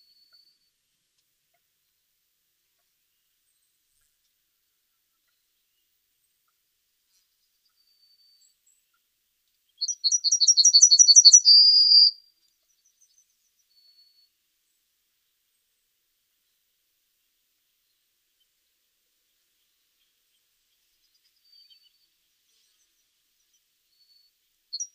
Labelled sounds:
Yellowhammer (Emberiza citrinella)
- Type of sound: song